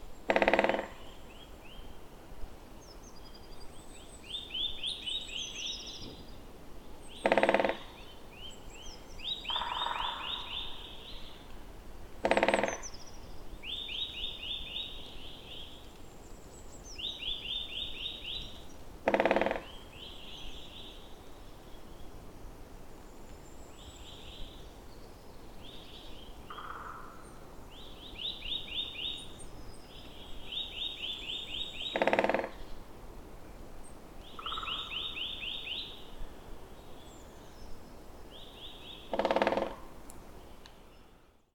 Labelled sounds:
Great Spotted Woodpecker (Dendrocopos major)
- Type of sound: drumming